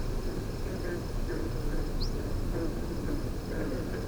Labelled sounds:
Eastern Meadowlark (Sturnella magna)
- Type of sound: call
- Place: Township Of Cavan Monaghan (near Millbrook), Peterborough County, Ontario, Canada
- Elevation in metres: 260
- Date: 2022-07-02 00:00